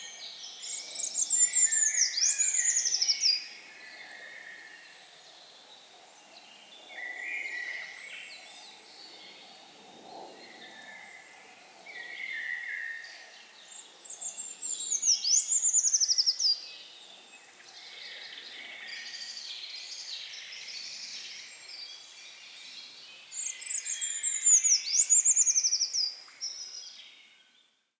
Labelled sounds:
Eurasian Treecreeper (Certhia familiaris)
- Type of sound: song
- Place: Alleuze, Cantal, Auvergne Rhône-Alpes, France
- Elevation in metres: 850
- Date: 2016-04-09 20:20